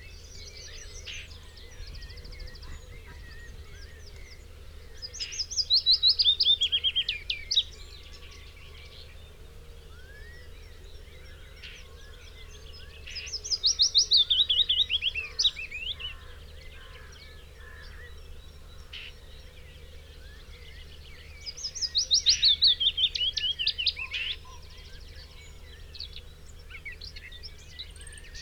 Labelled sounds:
Willow Warbler (Phylloscopus trochilus)
- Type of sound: song